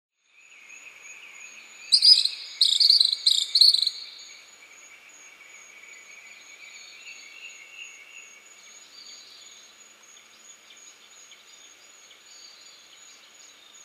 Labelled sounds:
Grey Kingbird (Tyrannus dominicensis)
- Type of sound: call
- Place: Tavernier Towne II Shopping Center, Monroe County, Florida, United States
- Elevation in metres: 0
- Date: 2014-05-25 05:17
- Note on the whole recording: predawn calls in grocery store parking lot